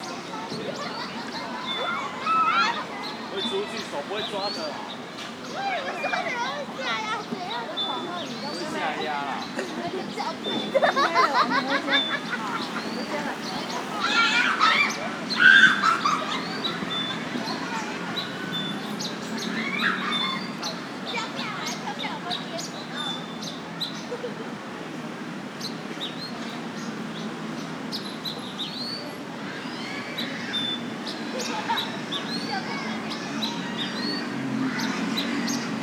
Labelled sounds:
Black Bulbul (Hypsipetes leucocephalus)
- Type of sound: song
- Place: Wenhua Park (near Chiayi), Chiayi City, Taiwan Province, Taiwan
- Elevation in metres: 40
- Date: 2019-04-14 18:00